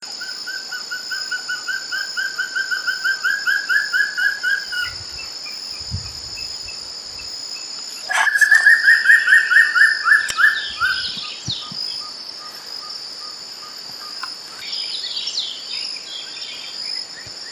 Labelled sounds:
Buff-throated Woodcreeper (Xiphorhynchus guttatus)
- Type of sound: song
- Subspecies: guttatoides
- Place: Estreito, Maranhão Fazenda Posse, Brazil
- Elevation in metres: 300
- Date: 2019-07-16 7:19